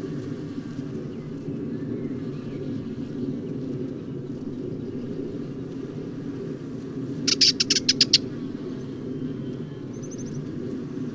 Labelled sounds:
Sardinian Warbler (Curruca melanocephala)